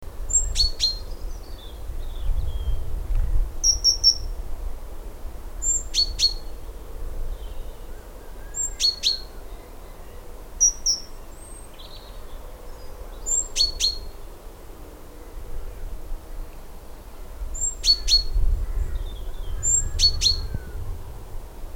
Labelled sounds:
Great Tit (Parus major)
- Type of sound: call
- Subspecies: major
- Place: Terrington St Clement, Norfolk, United Kingdom
- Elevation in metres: 0
- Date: 2005-03-27
- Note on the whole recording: 2 cuts of same bird, Note the background Robin's mimicry of Blackcap song at 51 secs